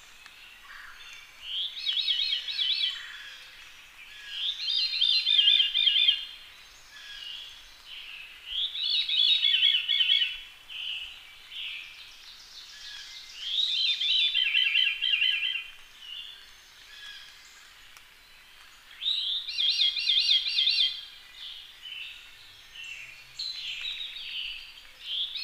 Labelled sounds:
Veery (Catharus fuscescens)
- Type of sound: song